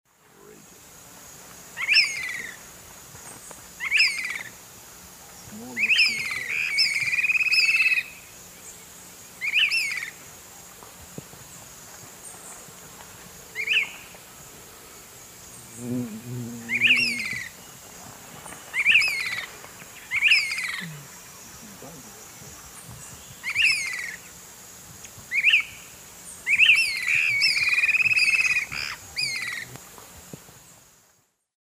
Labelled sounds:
Swainson's Flycatcher (Myiarchus swainsoni)
- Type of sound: calls
- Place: Sucumbíos: 'Sacha Lodge', n bank Río Napo, Ecuador
- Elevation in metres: 220
- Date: 1995-07-10